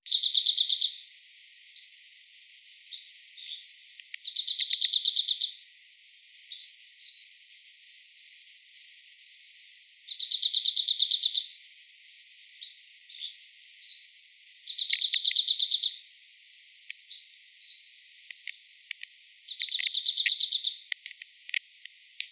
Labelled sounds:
American Dusky Flycatcher (Empidonax oberholseri)
- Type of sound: song
- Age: adult
- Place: Idlewild Campground, United States
- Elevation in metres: 1600
- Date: 2021-06-07 8:35